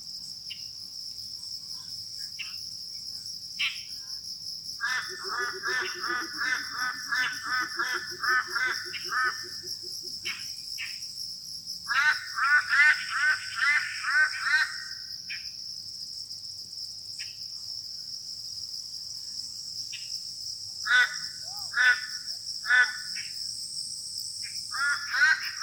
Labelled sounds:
Torresian Crow (Corvus orru)